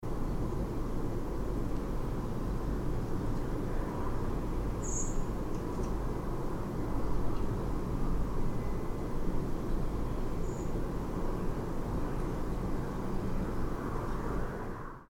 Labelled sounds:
Common Blackbird (Turdus merula)
- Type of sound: nocturnal flight call
- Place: Pihlajamäki, Helsinki, Uusimaa, Finland
- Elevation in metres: 40
- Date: 2021-03-29 03:23